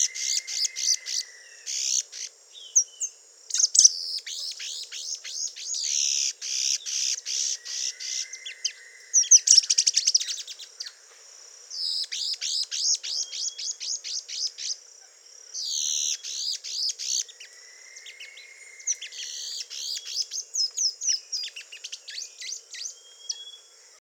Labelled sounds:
White-eyed Stipplethroat (Epinecrophylla leucophthalma)
- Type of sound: call